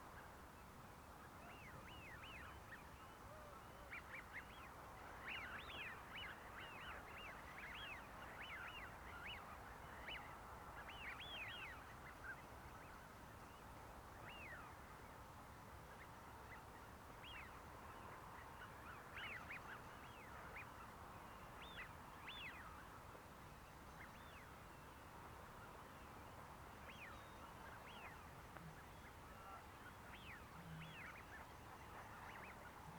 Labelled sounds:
Eurasian Wigeon (Mareca penelope)
- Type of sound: call